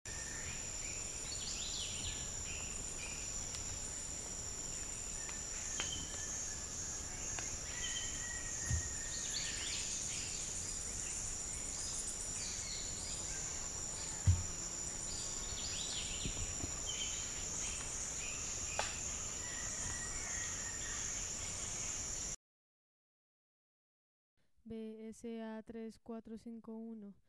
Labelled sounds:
Dusky-capped Greenlet (Pachysylvia hypoxantha)
- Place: PNN Chiribiquete, cuñaré, Colombia
- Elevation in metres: 350
- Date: 2000-01-11